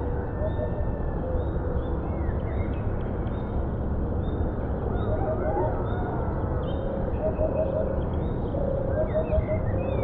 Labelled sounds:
European Turtle Dove (Streptopelia turtur)
- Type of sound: song